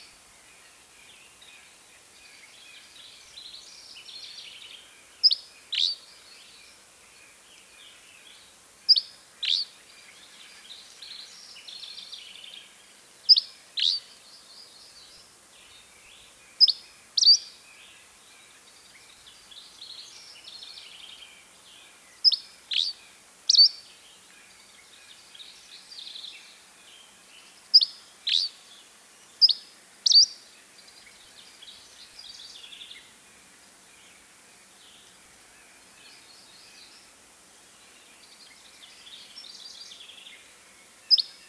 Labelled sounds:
American Dusky Flycatcher (Empidonax oberholseri)
- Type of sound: song